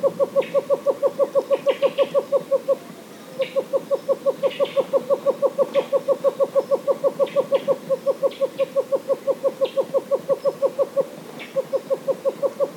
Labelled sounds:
Western Screech Owl (Megascops kennicottii)